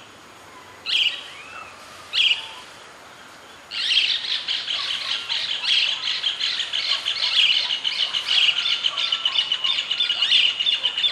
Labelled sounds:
Boat-billed Flycatcher (Megarynchus pitangua)